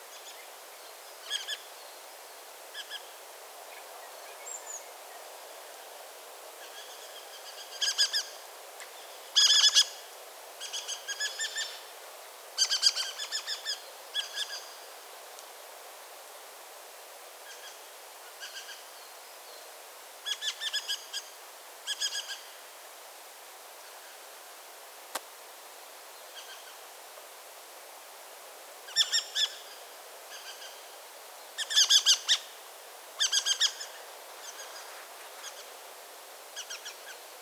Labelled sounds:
Dusky Thrush (Turdus eunomus)
- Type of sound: call
- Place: Baikal Ringing Station, Tankhoy, Irkutsk, Russian Federation
- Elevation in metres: 440
- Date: 2018-05-15 08:33